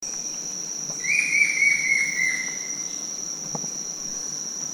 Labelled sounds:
Buff-throated Woodcreeper (Xiphorhynchus guttatus)
- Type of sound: call
- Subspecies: guttatus
- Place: Ipê - Belmonte, Bahia, Brazil
- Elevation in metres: 80
- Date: 2015-10-03 07:00
- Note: FCF01552 - Fonoteca Casa da Floresta